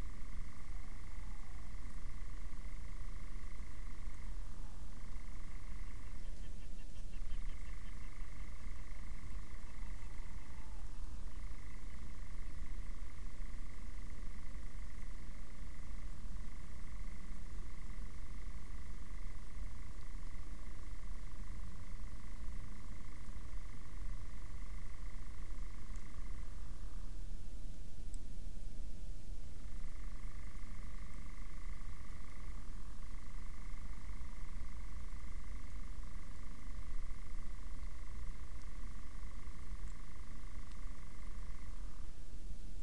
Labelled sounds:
European Nightjar (Caprimulgus europaeus)
- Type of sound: song